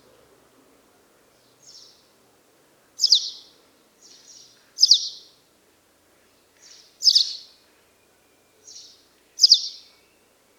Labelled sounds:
White Wagtail (Motacilla alba)
- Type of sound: call